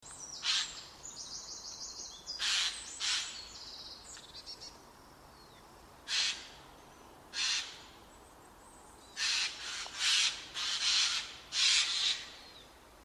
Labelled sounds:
Eurasian Jay (Garrulus glandarius)
- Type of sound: call
- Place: Königstuhl Heidelberg, Germany
- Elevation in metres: 550
- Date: 2019-02-20 10:38